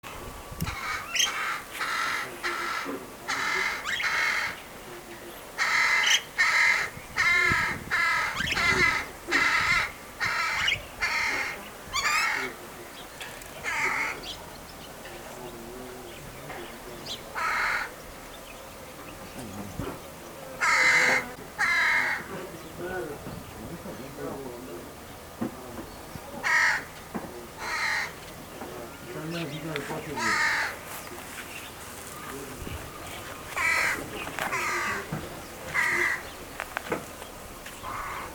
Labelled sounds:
Rook (Corvus frugilegus)
- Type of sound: call
- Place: Chinaz, Chinaz District, Tashkent Province, Uzbekistan
- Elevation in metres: 260
- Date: 2014-05-12 11:30